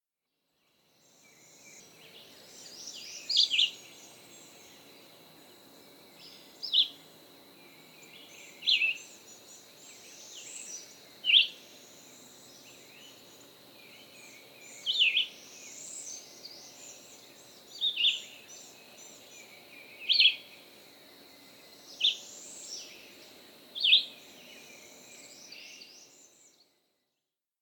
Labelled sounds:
Red-eyed Vireo (Vireo olivaceus)
- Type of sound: song
- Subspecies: griseus
- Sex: male
- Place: Skidaway Island, Chatham County, GA USA, United States
- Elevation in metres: 0
- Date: 2020-05-02 07:00
- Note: A much slower version of Red-eyed Vireo common song